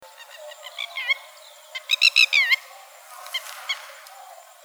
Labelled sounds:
Red-wattled Lapwing (Vanellus indicus)
- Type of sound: call, song
- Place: Aldona, North Goa, Goa, India
- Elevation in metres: 0
- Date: 2013-01-04 15:35